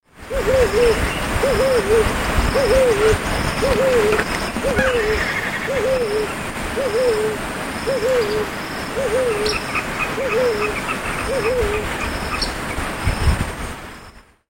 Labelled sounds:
Mourning Collared Dove (Streptopelia decipiens)
- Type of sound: song
- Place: Okavango River Lodge, Maun, Ngamiland East, Botswana
- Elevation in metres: 950
- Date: 2014-02-10 14:12
- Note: "Priest-Song"